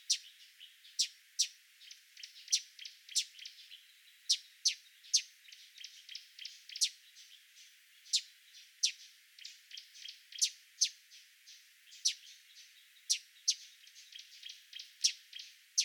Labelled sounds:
Northern Double-collared Sunbird (Cinnyris reichenowi)
- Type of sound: call